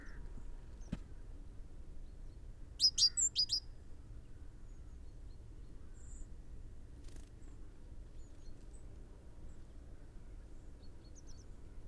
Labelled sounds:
Great Tit (Parus major)
- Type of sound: call
- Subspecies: newtoni
- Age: adult
- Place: Ryedale District, (near West Lutton), North Yorkshire, England, United Kingdom
- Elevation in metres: 90
- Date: 2019-12-26 09:00
- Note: Great tit call ... parabolic ... not filtered ... background noise